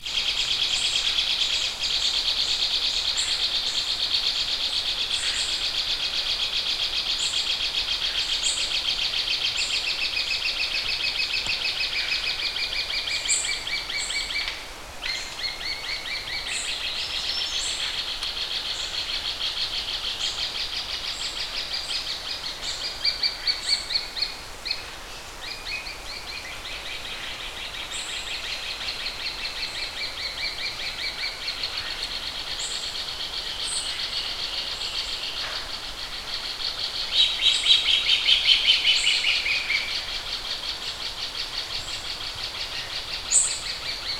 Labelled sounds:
Planalto Woodcreeper (Dendrocolaptes platyrostris)